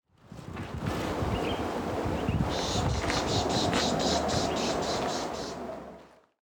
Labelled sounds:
Pine Grosbeak (Pinicola enucleator)
- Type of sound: call
- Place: Carson Pass, Alpine County, California, United States
- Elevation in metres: 2600
- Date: 2022-09-08 15:02